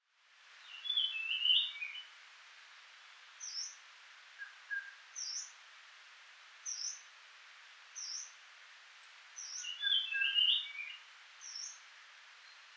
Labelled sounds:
Brown-cheeked Fulvetta (Alcippe poioicephala)
- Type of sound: song
- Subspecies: alearis
- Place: Nam Kat Yorla Pa (waterfall road), Oudomxay, Laos
- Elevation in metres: 800
- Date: 2021-03-08 10:00